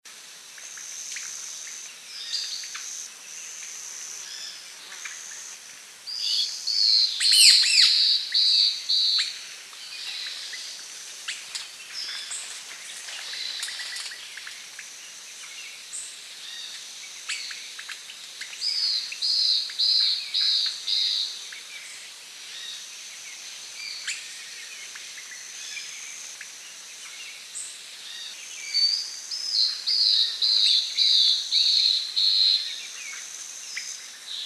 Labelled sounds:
Scaled Antbird (Drymophila squamata)
- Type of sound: alarm call, call, song
- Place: Estação Ecológica de Murici, Murici, Alagoas, Brazil
- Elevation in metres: 560
- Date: 2018-03-29 13:30
- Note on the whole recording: DCB 748-9A